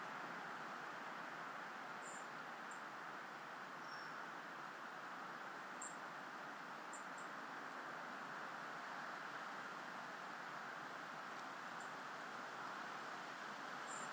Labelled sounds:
Common Blackbird (Turdus merula)